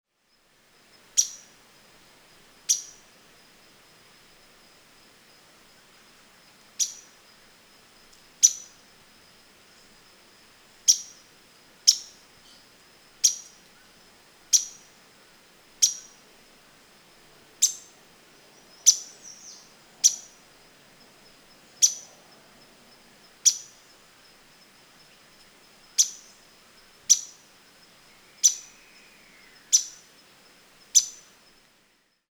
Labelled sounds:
Rufous-breasted Leaftosser (Sclerurus scansor)
- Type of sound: chamado
- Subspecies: cearensis
- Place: RPPN Oásis Araripe, Crato-CE, Ceará, Brazil
- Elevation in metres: 740
- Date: 2017-06-04 07:20
- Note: habitat:Mata Ciliar; recorder:Sony PCM-M10; microphone:Sennheiser ME-066; volume setting:5.; weather:Ensolarado